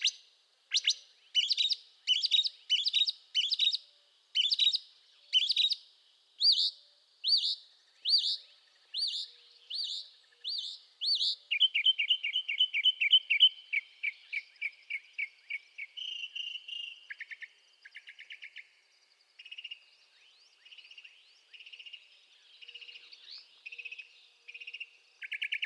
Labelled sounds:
Northern Mockingbird (Mimus polyglottos)